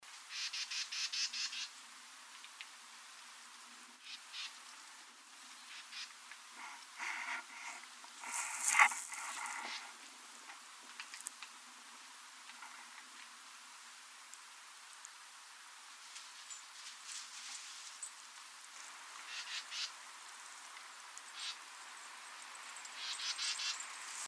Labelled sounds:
Carolina Wren (Thryothorus ludovicianus)
- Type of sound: alarm call, call, scold call
- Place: Riviera Rd, backyard, United States
- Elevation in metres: 320
- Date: 2015-02-04